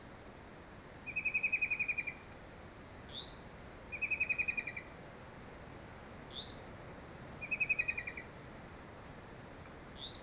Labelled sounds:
Speckle-breasted Antpitta (Cryptopezus nattereri)
- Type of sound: call
- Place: Parque Provincial Cruce Caballero, San Pedro, Misiones, Argentina
- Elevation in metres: 615
- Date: 2012-05-19 10:05
- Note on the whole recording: Distance to mic. 10m. After playback of call. On ground in thick bamboo-dominated understorey within open old growth Atlantic forest. Same individual as XC114467 + XC114468